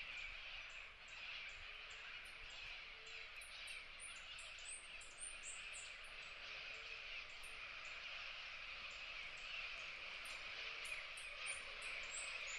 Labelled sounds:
Mitred Parakeet (Psittacara mitratus)
- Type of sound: call